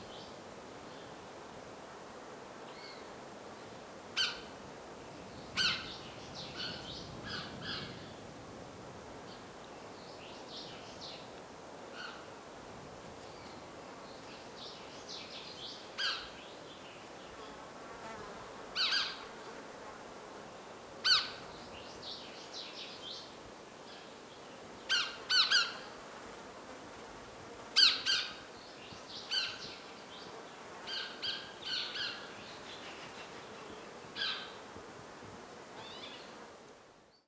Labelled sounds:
House Bunting (Emberiza sahari)
- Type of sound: call
- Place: Oasis de Midès, Tamerza, Tozeur, Tunisia
- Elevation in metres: 360
- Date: 2016-02-20 11:20